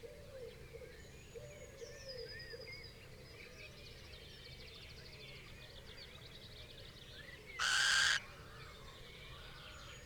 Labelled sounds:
Little Owl (Athene noctua)
- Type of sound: call